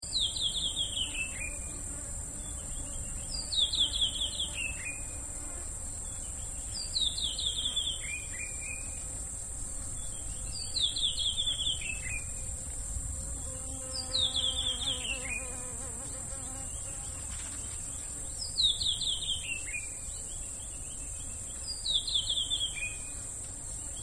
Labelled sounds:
White-browed Scrub Robin (Cercotrichas leucophrys)
- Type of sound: song
- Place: Hoedspruit, South Africa
- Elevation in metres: 512
- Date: 2008-02-10 06:30